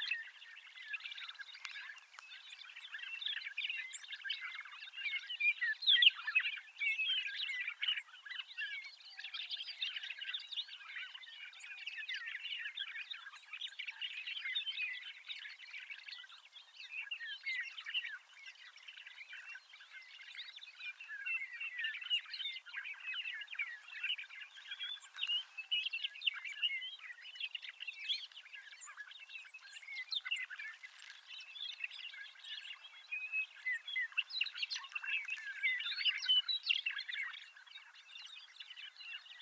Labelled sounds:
Western Meadowlark (Sturnella neglecta)